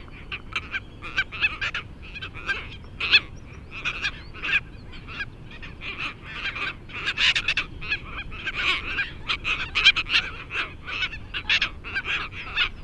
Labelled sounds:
Red-tailed Tropicbird (Phaethon rubricauda)